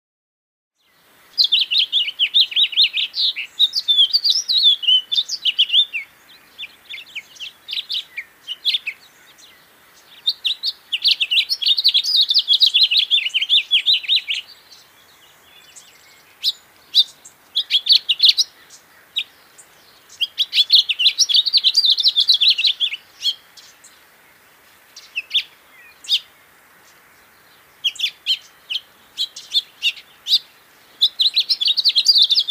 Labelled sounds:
House Finch (Haemorhous mexicanus)
- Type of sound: call, flight call, song
- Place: Bird and Butterfly Garden, Tijuana River Valley Regional Park, San Diego Co, California, United States
- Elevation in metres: 10
- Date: 2012-03-03 09:25